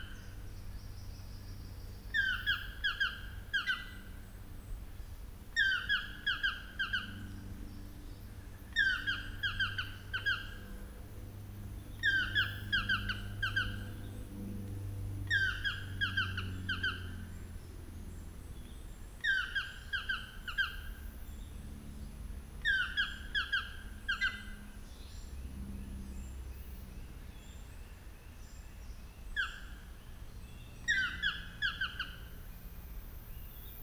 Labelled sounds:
Yellow-throated Toucan (Ramphastos ambiguus)
- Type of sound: song